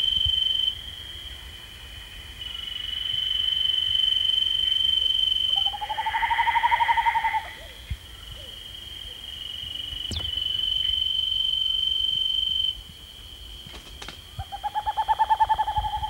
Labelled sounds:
'Santa Marta' Screech-Owl (Megascops sp)
- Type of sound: song